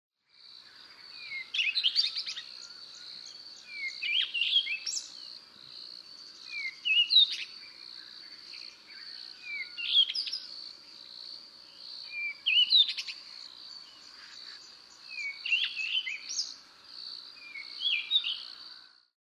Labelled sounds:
Cape Robin-Chat (Cossypha caffra)
- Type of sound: song
- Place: Creighton area, Kwazulu-Natal, South Africa
- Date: 2014-10-28 05:30